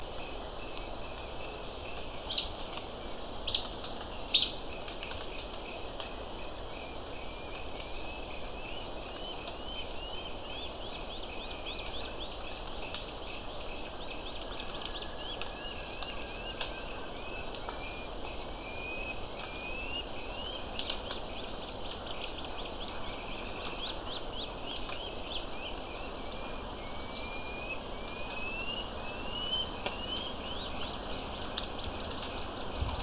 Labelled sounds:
Common Scale-backed Antbird (Willisornis poecilinotus)
- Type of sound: call
- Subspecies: duidae
- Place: Tabajos tracks, Sao Gabriel da Cachoeira, Amazonas, Brazil
- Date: 2006-07-22 08:00
- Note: ID certainty 90%. (Archiv. tape 393 side A track 16 seq. B)